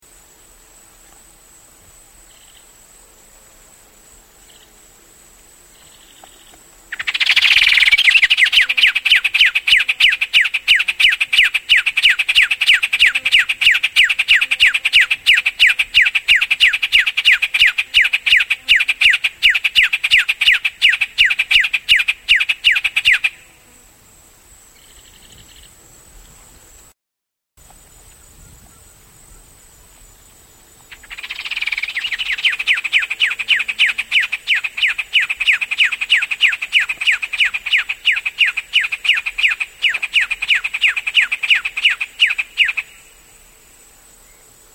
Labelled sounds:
White-rumped Tanager (Cypsnagra hirundinacea)
- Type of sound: duet, song
- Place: Pampa de San Lorenzo, Riberalta, Beni, Bolivia
- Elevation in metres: 140
- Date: 1995-06-11 8:30
- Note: After playback.Consists of two parts. Real timespan between the two songs was 55 seconds